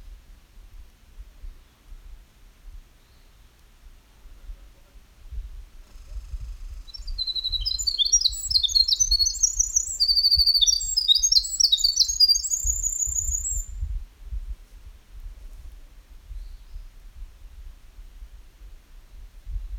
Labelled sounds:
Winter Wren (Troglodytes hiemalis)
- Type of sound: song